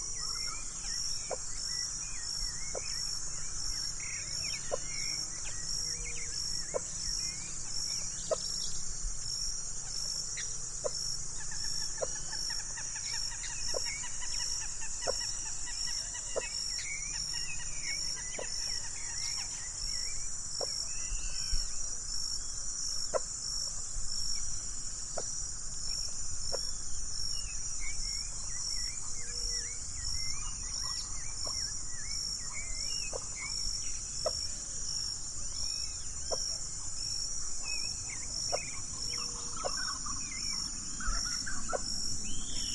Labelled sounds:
Common Gallinule (Gallinula galeata)
- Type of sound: call